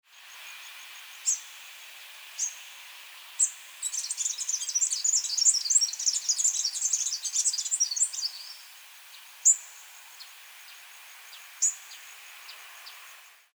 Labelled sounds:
Regal Sunbird (Cinnyris regius)
- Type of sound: call, song
- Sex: male
- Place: Echuya Central Forest Reserve, Kabale, Western Region, Uganda
- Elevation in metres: 2400
- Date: 2015-02-25 08:40